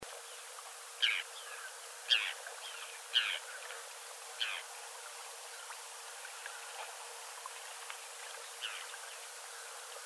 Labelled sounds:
Forster's Tern (Sterna forsteri)
- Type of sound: call
- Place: 2 (near New Church), Accomack, Virginia, United States
- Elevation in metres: 0
- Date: 1993-05-01
- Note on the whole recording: Foraging calls of flying birds over saline bay